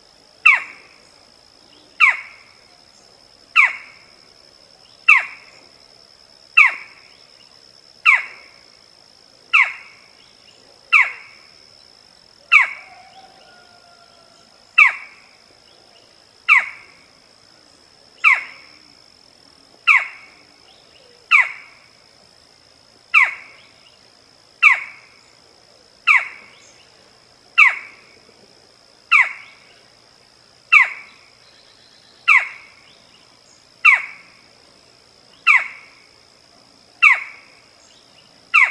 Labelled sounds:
Barred Forest Falcon (Micrastur ruficollis)